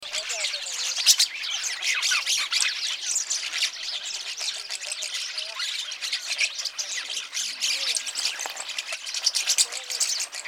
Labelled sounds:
Rosy Starling (Pastor roseus)
- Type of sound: song
- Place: Kutch, Gujarat, India
- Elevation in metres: 10
- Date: 2016-01-25 08:36